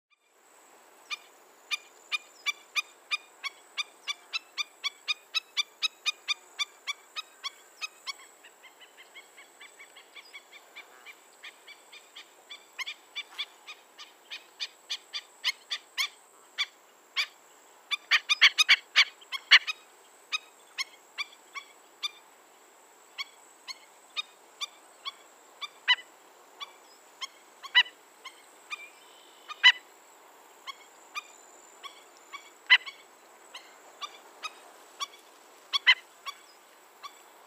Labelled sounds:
Black-necked Stilt (Himantopus mexicanus)
- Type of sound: alarm call
- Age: juvenile
- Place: Biolab Road, Canaveral National Seashore, Brevard County, Florida, United States
- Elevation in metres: 0
- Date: 2013-07-16 10:31
- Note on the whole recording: some juvenile calls in middle of recording